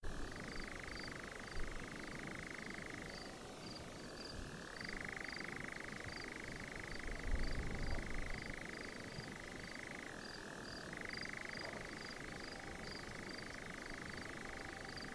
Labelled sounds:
European Nightjar (Caprimulgus europaeus)
- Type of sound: song
- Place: Yahyalı, Kayseri, Turkey
- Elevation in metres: 1300
- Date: 2018-05-30 22:00